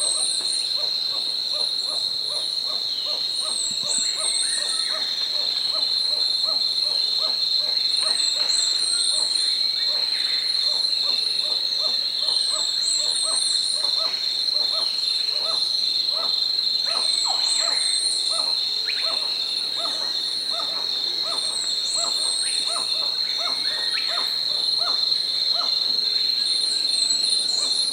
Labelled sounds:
Crimson-rumped Toucanet (Aulacorhynchus haematopygus)
- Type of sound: song
- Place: Río Gazaunta cuenca alta, Miralindo, Medina, Cundinamarca, Colombia
- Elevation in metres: 1200